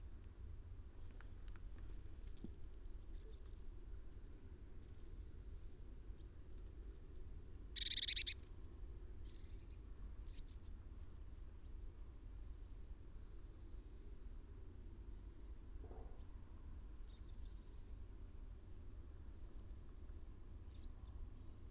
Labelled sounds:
Eurasian Blue Tit (Cyanistes caeruleus)
- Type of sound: call
- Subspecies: obscurus
- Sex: male
- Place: Ryedale District (near West Lutton), North Yorkshire, England, United Kingdom
- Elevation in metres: 90
- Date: 2019-01-06 09:01